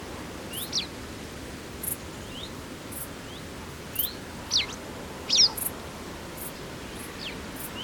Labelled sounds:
Tawny Pipit (Anthus campestris)
- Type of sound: flight call
- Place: Carolles, Manche, Normandie, France
- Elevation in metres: 60
- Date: 2021-09-13 09:00
- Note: Sonothèque des oiseaux de Carolles et la baie du Mont-Saint-Michel. Association de Défense de la Vallée du Lude et des sites environnants. Enregistrement Sébastien Provost